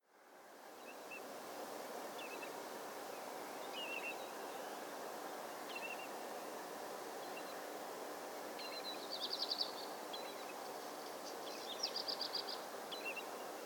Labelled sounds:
Common Redshank (Tringa totanus)
- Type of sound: nocturnal flight call
- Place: Tarnos, Landes, Nouvelle-Aquitaine, France
- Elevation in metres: 40
- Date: 2022-05-08 05:25